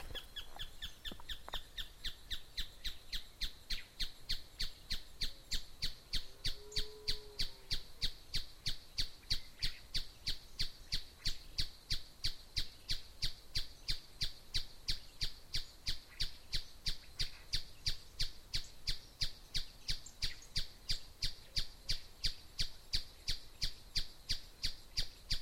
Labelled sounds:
Planalto Tapaculo (Scytalopus pachecoi)
- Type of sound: song
- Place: Canion Fortaleza entrance, P. N. Serra Geral, Rio Grande do Sul, Brazil
- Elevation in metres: 1025
- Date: 2012-01-22 7:29
- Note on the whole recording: After playback. Distance to mic. 10m. Male. Missed first two notes. Seen singing from 1.5m above ground in bushes